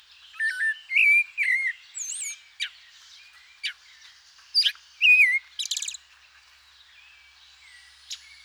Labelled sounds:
Rufous-backed Thrush (Turdus rufopalliatus)
- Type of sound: song
- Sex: male
- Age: adult
- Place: Coyoacán (near Ciudad de México), Ciudad de México, Mexico
- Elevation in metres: 2200
- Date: 2021-05-17 11:00